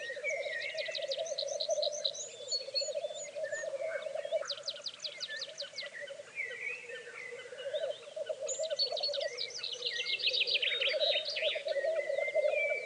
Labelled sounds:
Black Grouse (Lyrurus tetrix)
- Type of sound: song